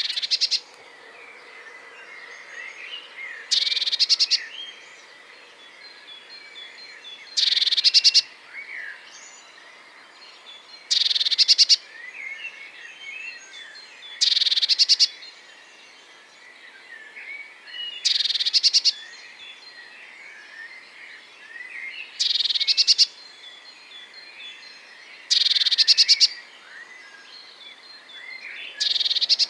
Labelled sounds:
Eurasian Blue Tit (Cyanistes caeruleus)
- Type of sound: song